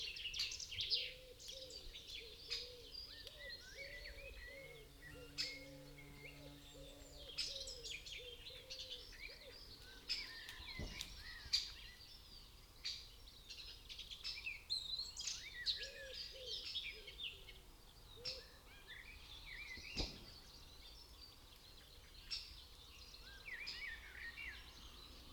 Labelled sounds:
Great Spotted Woodpecker (Dendrocopos major)
- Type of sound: call
- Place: Ryedale (near West Lutton), North Yorkshire, England, United Kingdom
- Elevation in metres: 100
- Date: 2010-04-25
- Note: Great spotted woodpecker call ... not filtered ... binaural dummy head